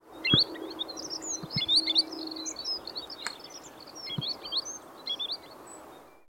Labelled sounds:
Green Sandpiper (Tringa ochropus)
- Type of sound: flight call
- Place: Arrondissement de Saint-Brieuc (near Caurel), Côtes-d'Armor, Bretagne, France
- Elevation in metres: 130
- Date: 2021-04-16 17:00